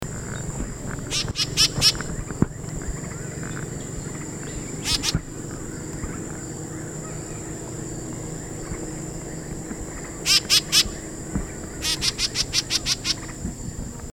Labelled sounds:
White-breasted Woodswallow (Artamus leucorynchus)
- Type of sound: call, flight call
- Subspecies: leucorynchus
- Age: adult
- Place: Kinabatangan District (near Kinabatangan), Bahagian Sandakan, Sabah, Malaysia
- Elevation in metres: 10
- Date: 2022-05-26 16:30